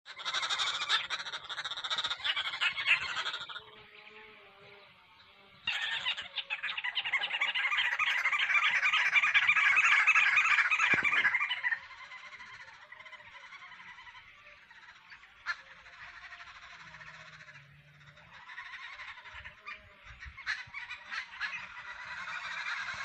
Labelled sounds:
Green Wood Hoopoe (Phoeniculus purpureus)
- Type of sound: call
- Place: Mandegee farm, oloitoktok, Kenya
- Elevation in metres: 1500
- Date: 2020-08-12 9:09
- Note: two different groups in territorial encounters